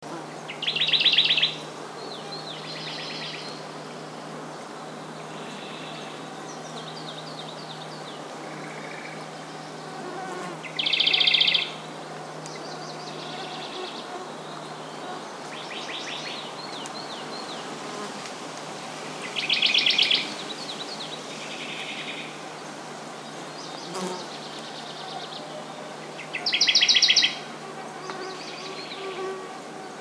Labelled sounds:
Radde's Warbler (Phylloscopus schwarzi)
- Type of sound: song
- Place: Vaninskiy rayon, Khabarovsk Krai, Russian Federation
- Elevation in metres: 50
- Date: 2013-06-15 14:00